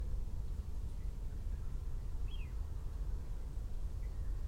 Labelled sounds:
Eurasian Wigeon (Mareca penelope)
- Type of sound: flight call, nocturnal flight call
- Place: Moeskroen, Henegouwen, Waals Gewest, Belgium
- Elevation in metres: 30
- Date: 2021-02-21 22:11